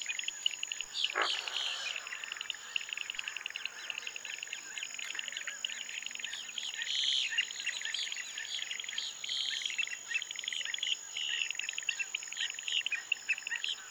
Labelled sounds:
Anhinga (Anhinga anhinga)